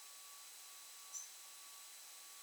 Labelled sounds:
European Robin (Erithacus rubecula)
- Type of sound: flight call, nocturnal flight call
- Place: Hov, Uppsala, Uppsala län, Sweden
- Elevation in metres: 30
- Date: 2021-09-27 03:17